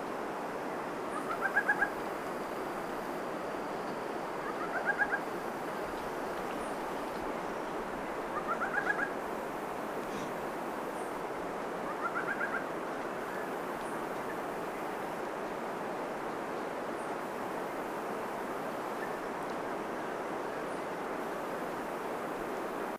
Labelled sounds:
Utcubamba Tapaculo (Scytalopus intermedius)
- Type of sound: call?